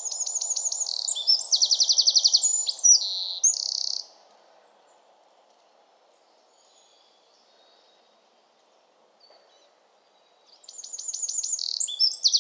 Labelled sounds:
Eurasian Wren (Troglodytes troglodytes)
- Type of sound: song